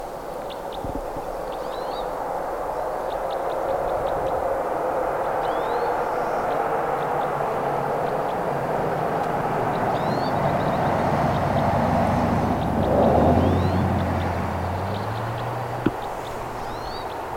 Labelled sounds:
Red Crossbill (Loxia curvirostra)
- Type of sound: flight call
- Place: Watch Lake Road, near Lone Butte, Cariboo, British Columbia, Canada
- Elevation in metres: 1100
- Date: 2019-04-01 13:09
- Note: Recorded in an area with Douglas fir, a clearing, and in an area that had been logged within the last decade or so. Equpment: Sony PCM-M10 recorder and a Sennheiser ME67 microphone